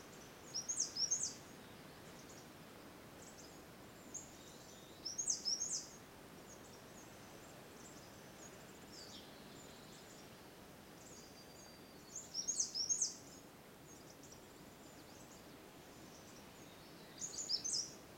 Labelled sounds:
Ashy-throated Warbler (Phylloscopus maculipennis)
- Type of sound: call
- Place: Fakim, Kiphire, Nagaland, India
- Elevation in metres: 1900
- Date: 2016-04-29 05:00
- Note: Recorded at Fakim Community Reserve